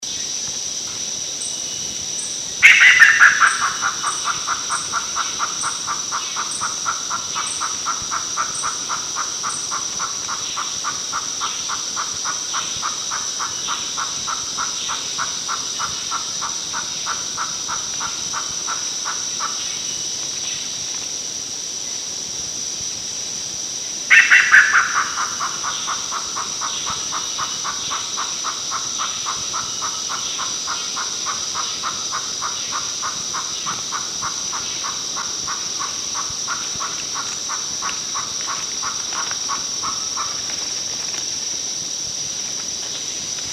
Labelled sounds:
Malayan Peacock-Pheasant (Polyplectron malacense)
- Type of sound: call
- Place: Jelebu District (near Simpang Pertang), Negeri Sembilan, Malaysia
- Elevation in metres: 130
- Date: 1984-08-04 17:00
- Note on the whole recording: At edge of dense secondary forest